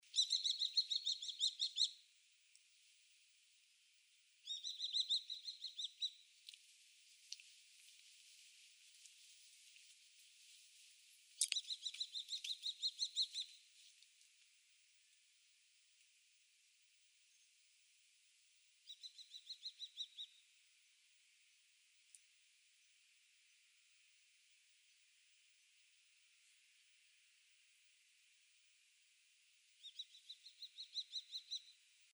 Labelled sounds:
Common Kestrel (Falco tinnunculus)
- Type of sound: alarm call, flight call
- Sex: male
- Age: adult
- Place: Jiaxing, Zhejiang, China
- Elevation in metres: 0
- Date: 2020-10-08 09:05
- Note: BY SONY PCM-A10 driving other raptors